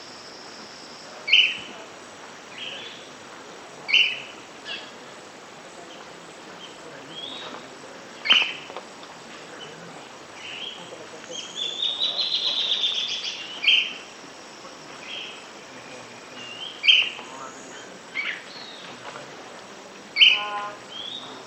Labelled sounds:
Short-crested Flycatcher (Myiarchus ferox)
- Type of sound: call
- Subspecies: ferox
- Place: Cuyabeno National Park, Scumbios, Ecuador
- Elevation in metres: 220
- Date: 2013-05-10 11:00
- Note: In varzea forest near water. Another in the background